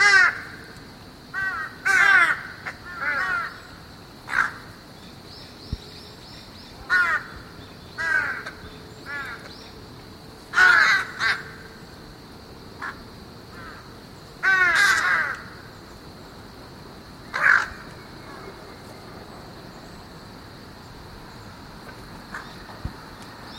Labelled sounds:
Large-billed Crow (Corvus macrorhynchos)
- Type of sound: call